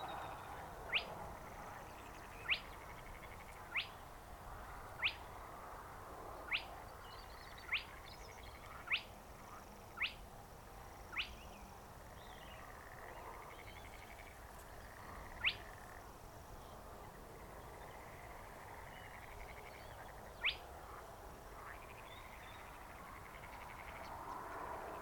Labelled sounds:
Spotted Crake (Porzana porzana)
- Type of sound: song